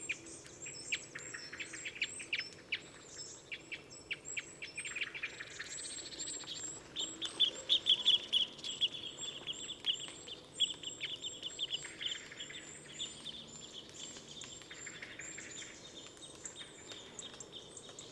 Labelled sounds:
Parrot Crossbill (Loxia pytyopsittacus)
- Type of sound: call, flight call, exciting call
- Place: Arrondissement de Rambouillet (near Gambaiseuil), Yvelines, Île-de-France, France
- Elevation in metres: 140
- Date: 2017-10-30 09:00